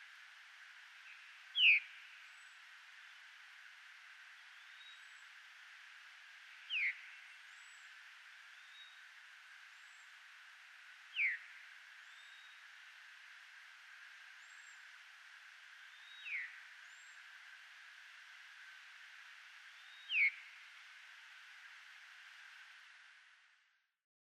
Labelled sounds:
Veery (Catharus fuscescens)
- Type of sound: call